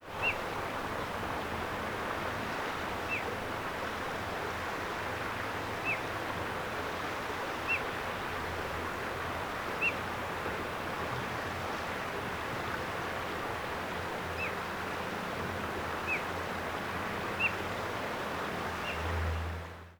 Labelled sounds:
Desert Lark (Ammomanes deserti)
- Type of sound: call
- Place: Metlaoui, Gafsa, Tunisia
- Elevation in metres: 240
- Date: 2016-02-10 09:40